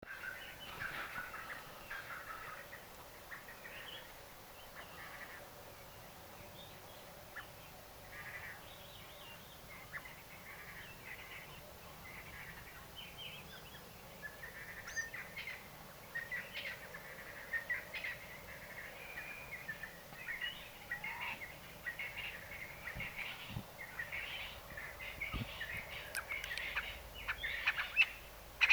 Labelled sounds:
Natal Spurfowl (Pternistis natalensis)
- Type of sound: alarm call, call
- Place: Armika along Vetriver, Wesselsbron, Free State, South Africa
- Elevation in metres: 1300
- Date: 2018-06-21 18:30